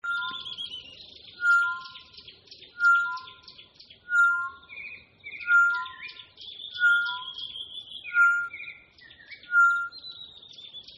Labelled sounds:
Tropical Boubou (Laniarius major)
- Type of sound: duet
- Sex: female, male
- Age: adult
- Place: olasiti arusha, Tanzania
- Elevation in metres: 1300
- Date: 2024-03-20 8:24